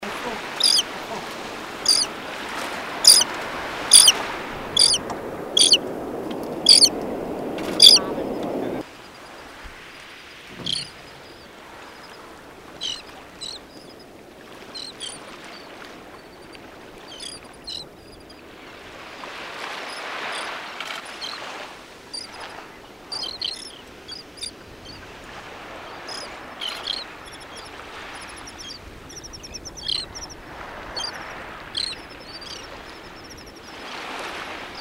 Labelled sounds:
Lesser Crested Tern (Thalasseus bengalensis)
- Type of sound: call, flight call
- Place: Nosy Ve, Madagascar
- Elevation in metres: 0
- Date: 2013-12-27 07:30
- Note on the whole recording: a compilation of several birds in flight